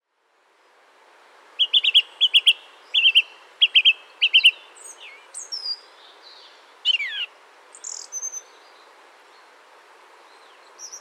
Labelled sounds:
Song Thrush (Turdus philomelos)
- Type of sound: song
- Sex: male
- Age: adult
- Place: Sisalde, Ames, A Coruña, Galicia, Spain
- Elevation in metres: 30
- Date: 2024-02-12 18:00